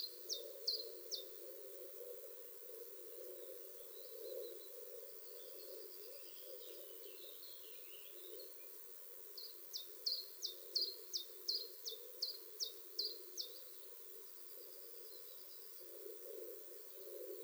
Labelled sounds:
Common Chiffchaff (Phylloscopus collybita)